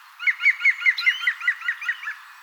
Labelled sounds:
European Green Woodpecker (Picus viridis)
- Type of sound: call
- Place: Berlin, Berlin, Germany
- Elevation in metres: 40
- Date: 2017-03-08 15:00